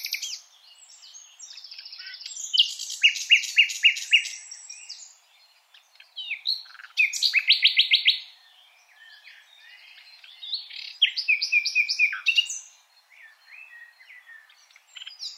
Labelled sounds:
Common Nightingale (Luscinia megarhynchos)
- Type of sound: song